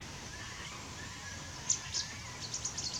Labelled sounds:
Plum-headed Finch (Aidemosyne modesta)
- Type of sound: call
- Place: Geurie, Dubbo Regional Council, New South Wales, Australia
- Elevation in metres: 280
- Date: 2020-07-14 10:34